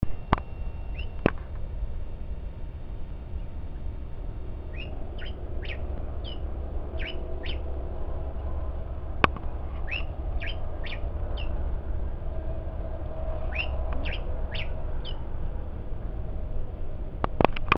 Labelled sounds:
Yellow Cardinal (Gubernatrix cristata)
- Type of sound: song
- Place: Gravataí, RS, Brazil
- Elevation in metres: 10
- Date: 2006-09-28 06:00